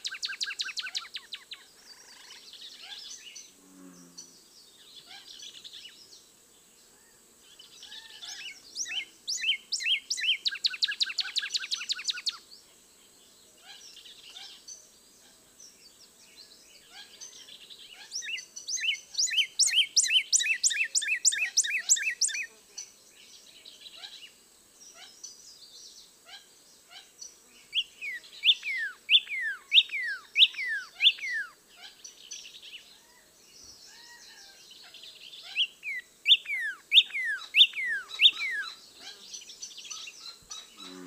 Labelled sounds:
Northern Cardinal (Cardinalis cardinalis)
- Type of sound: song